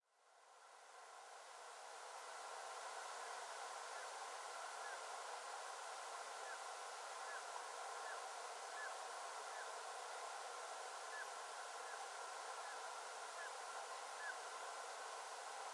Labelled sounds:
Common Scoter (Melanitta nigra)
- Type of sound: nocturnal flight call
- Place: Landsort, Nynäshamn Municipality, Stockholms län, Sweden
- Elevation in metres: 10
- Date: 2021-04-21 23:30
- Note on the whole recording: Interesting recording of a flock og Common Scoter carrying an unknown species, Red Necked Grebe?